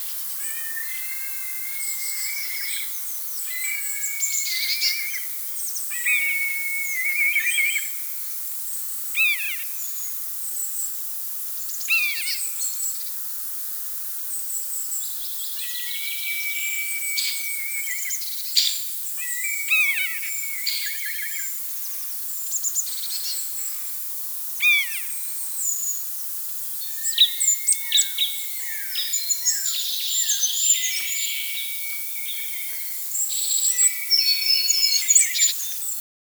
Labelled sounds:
Red Kite (Milvus milvus)
- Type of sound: alarm call, flight call
- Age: adult
- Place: Feldmark Hagenheim N, Landsberg am Lech (near Hofstetten), Oberbayern, Bayern, Germany
- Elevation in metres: 700
- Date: 2023-03-05 09:30
- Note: calls while hessened in air by Corvus corone , together with a pair of Buzzards. Cut of XC784166